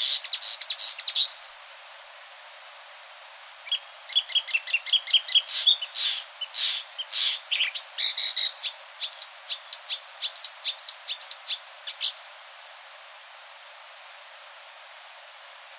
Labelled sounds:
Marsh Warbler (Acrocephalus palustris)